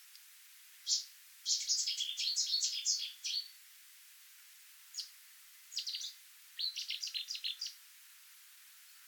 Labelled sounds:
Cetti's Warbler (Cettia cetti)
- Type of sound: song
- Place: Etang du Bagnes, Languedoc-Rousillon, France
- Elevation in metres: 0
- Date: 2021-10-05 09:00